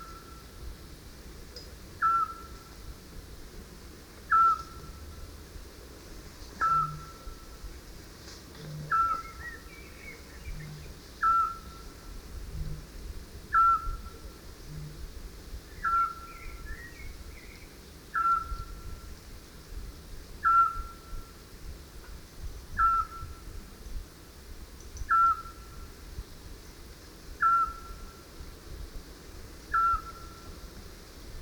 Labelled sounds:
Eurasian Scops Owl (Otus scops)
- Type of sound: song